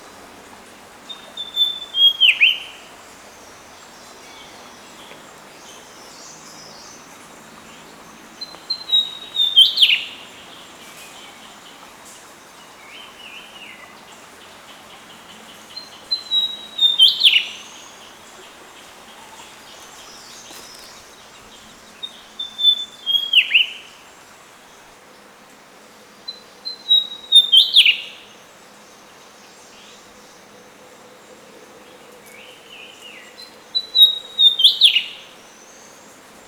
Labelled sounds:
Grey-bellied Tesia (Tesia cyaniventer)
- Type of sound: song
- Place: Phường 5 (near Thành phố Đà Lạt), Thành phố Đà Lạt, Lâm Đồng, Vietnam
- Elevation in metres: 1300
- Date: 2018-03-27 07:45